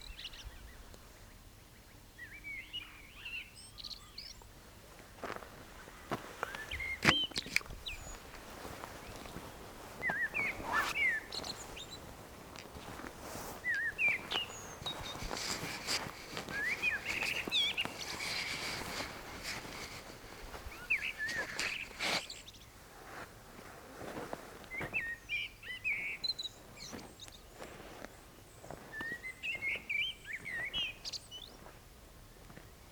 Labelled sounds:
Common Blackbird (Turdus merula)
- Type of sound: song